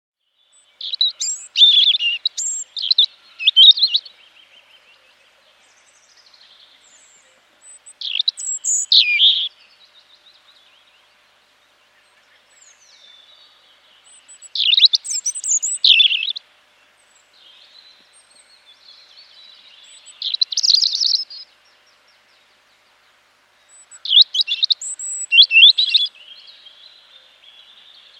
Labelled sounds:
European Robin (Erithacus rubecula)
- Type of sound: song
- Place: Hirvisalo, Heinola, Finland
- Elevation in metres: 100
- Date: 1987-05-21